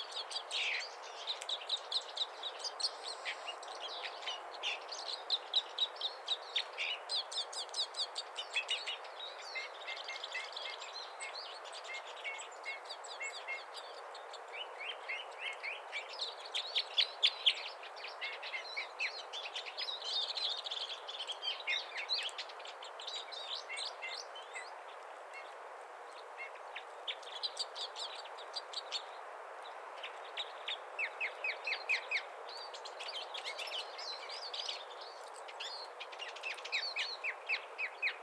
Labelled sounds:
Two-barred Crossbill (Loxia leucoptera)
- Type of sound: song